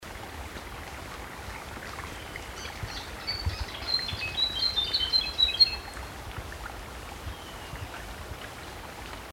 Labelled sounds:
Dimorphic Fantail (Rhipidura brachyrhyncha)
- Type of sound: song
- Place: 7 corners, near Tari Gap, Southern Highlands, Papua New Guinea
- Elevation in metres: 2680
- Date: 2006-12-25 17:30
- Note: Seen well.Tape ref. B 460-465